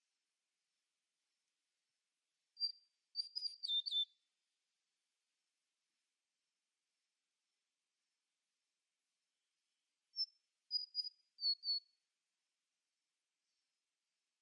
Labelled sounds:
Large-billed Leaf Warbler (Phylloscopus magnirostris)
- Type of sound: song